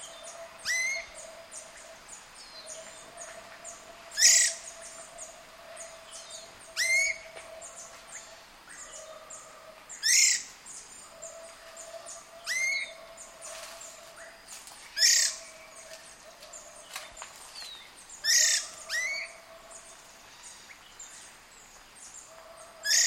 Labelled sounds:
Chestnut-bellied Thrush (Turdus fulviventris)
- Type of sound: song